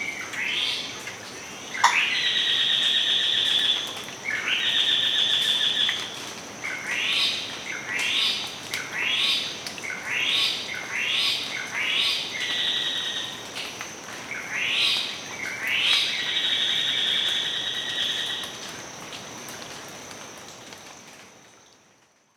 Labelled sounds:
Shining Flycatcher (Myiagra alecto)
- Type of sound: song